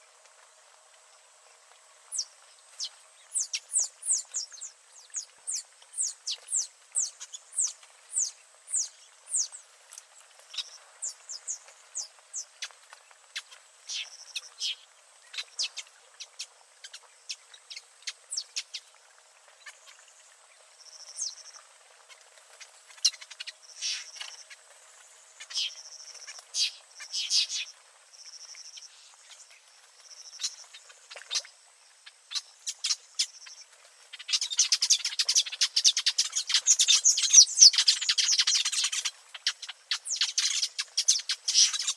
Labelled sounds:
Black-headed Weaver (Ploceus melanocephalus)